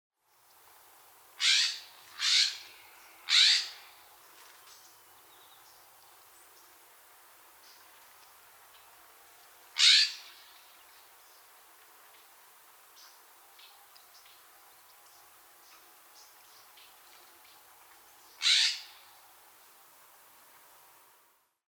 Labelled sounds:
California Scrub Jay (Aphelocoma californica)
- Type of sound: call, flight call
- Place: Hollenbeck Canyon Trail, Jamul, San Diego County, California, United States
- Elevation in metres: 240
- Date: 2012-11-20 09:52